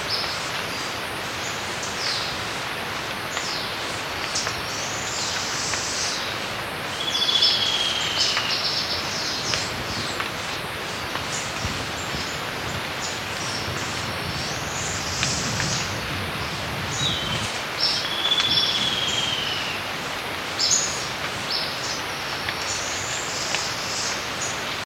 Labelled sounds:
Yellow-breasted Antwren (Herpsilochmus axillaris)
- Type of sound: song